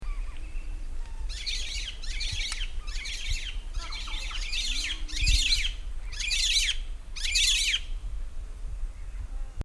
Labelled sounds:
White-bellied Cuckooshrike (Coracina papuensis)
- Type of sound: alarm?
- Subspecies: oriomo
- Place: Lakefield National Park, QLD, Australia
- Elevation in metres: 30